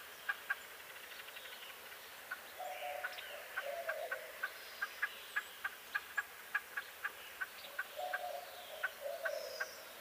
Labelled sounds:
Cactus Wren (Campylorhynchus brunneicapillus)
- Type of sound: call